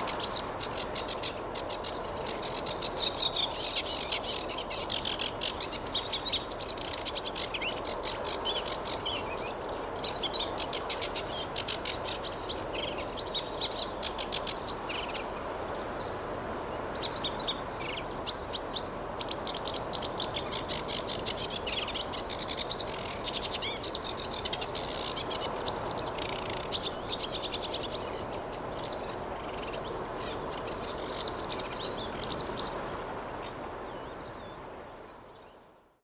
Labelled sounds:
Sedge Warbler (Acrocephalus schoenobaenus)
- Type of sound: song